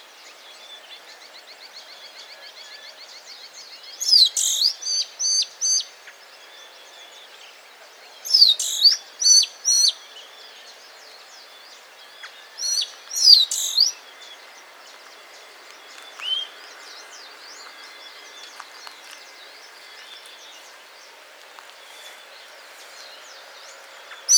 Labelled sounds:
Bolivian Brushfinch (Atlapetes rufinucha)
- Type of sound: song